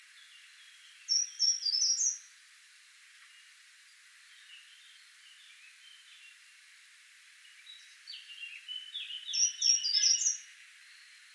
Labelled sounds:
Short-toed Treecreeper (Certhia brachydactyla)
- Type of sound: song
- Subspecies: brachydactyla
- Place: Gazzada Schianno, Varese, Lombardy, Italy
- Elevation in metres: 400
- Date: 2014-05-14 7:58
- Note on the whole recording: song, part of the strophes, especially in second half of recording from 0:57, contain an additional lower tone at the end not normally heard e.g. in Germany or Poland